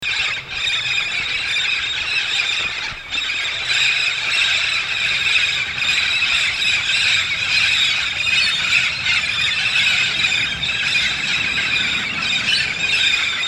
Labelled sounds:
Red-spectacled Amazon (Amazona pretrei)
- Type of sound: flight call
- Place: Urupema. Pousada Rio dos Touros, Santa Catarina, Brazil
- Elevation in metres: 1400
- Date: 2022-05-14 17:00